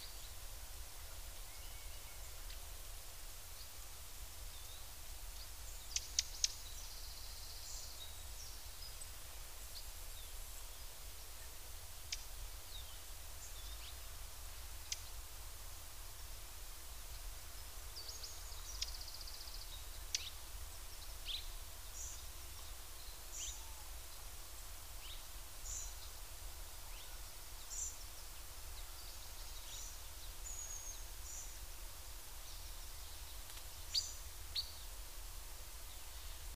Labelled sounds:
European Pied Flycatcher (Ficedula hypoleuca)
- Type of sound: call